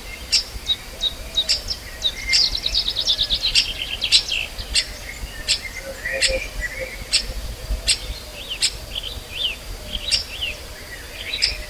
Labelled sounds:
Great Spotted Woodpecker (Dendrocopos major)
- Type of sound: call